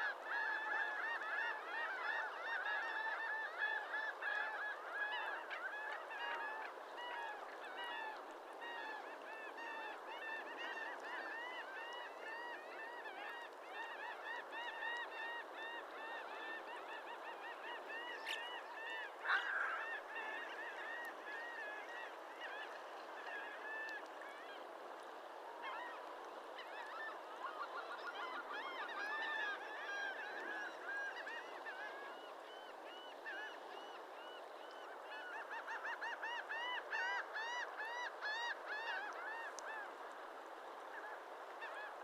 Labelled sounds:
Laughing Gull (Leucophaeus atricilla)
- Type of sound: call